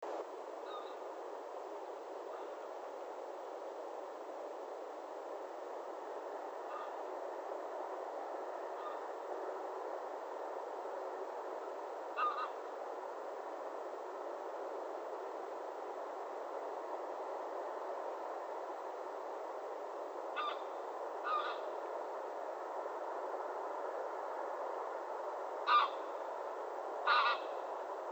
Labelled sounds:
Greylag Goose (Anser anser)
- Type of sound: flight call
- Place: augsburg-siebentischwald-ehem. behringer hof, Germany
- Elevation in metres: 500
- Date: 2016-10-14 10:30
- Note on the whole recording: in mixed forest -- this "sound was trapped-session" ...i tried to record "flight calls" -- i fastend some days, for this my 'sennheisser ME 67' >upright < 4 m high.. in a snag-tree. -- all other "non-flight-call" birds were perched also very close to the recorder. >> ...sorry, the sounds of these 'perched birds are even so rather poor', cause the sennheisser ME 67 has pick-up pattern "super-cardioid/lobe" ... acustic noise polution: is train